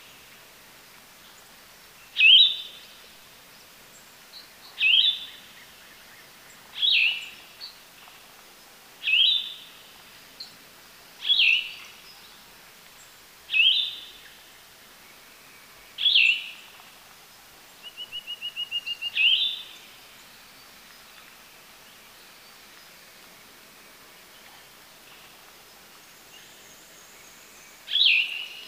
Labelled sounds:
Yellow-throated Vireo (Vireo flavifrons)
- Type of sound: song